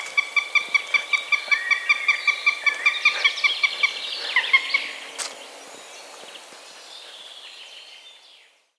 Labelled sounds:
Northern Goshawk (Accipiter gentilis)
- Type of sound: call
- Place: Otelfingen, Dielsdorf, Zürich, Switzerland
- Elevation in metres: 600
- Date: 2021-03-30 18:00
- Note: same ind. as XC634623